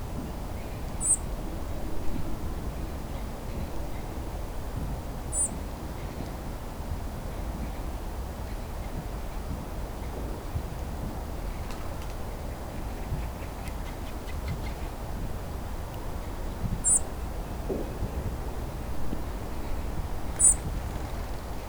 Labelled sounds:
Hawfinch (Coccothraustes coccothraustes)
- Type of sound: nocturnal flight call
- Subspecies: shulpini
- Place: 浙江省海盐县金星村, China
- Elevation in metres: 5
- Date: 2024-02-08 10:52
- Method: in net